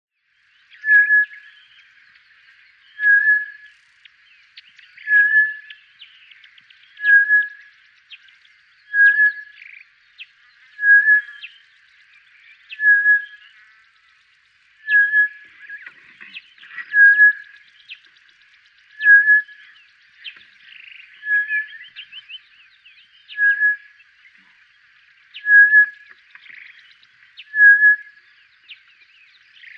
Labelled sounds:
Southern Boubou (Laniarius ferrugineus)
- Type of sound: song
- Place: Zaagkuildrift road to Kgomo-Kgomo, Gauteng, South Africa
- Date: 2013-02-02 09:00